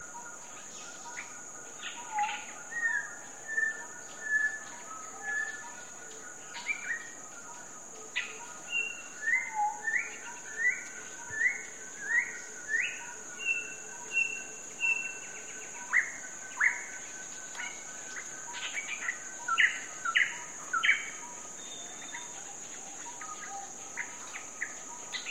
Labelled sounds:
Shining Drongo (Dicrurus atripennis)
- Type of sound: song
- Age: adult
- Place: Forêt classée du Mont Tonkoui, Man, Montagnes District, Ivory Coast
- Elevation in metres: 1100
- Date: 2020-01-10 09:30
- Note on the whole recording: Same bird as in XC519847